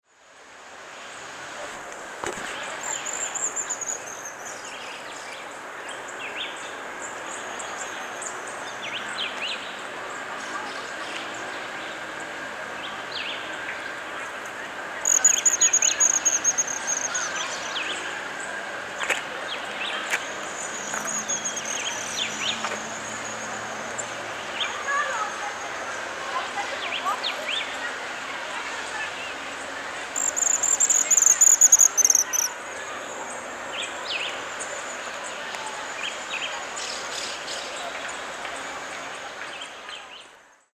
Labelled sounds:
Antillean Palm Swift (Tachornis phoenicobia)
- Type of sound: flight call
- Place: Santo Domingo Botanical Gardens, Dominican Republic
- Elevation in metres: 32
- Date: 2009-04-19
- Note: Natural sounds in flight. Background noises include people and traffic